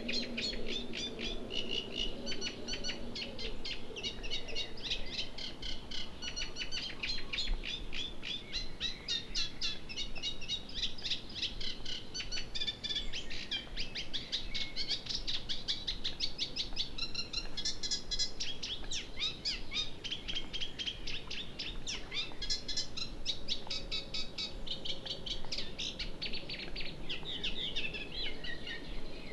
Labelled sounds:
Eurasian Reed Warbler (Acrocephalus scirpaceus)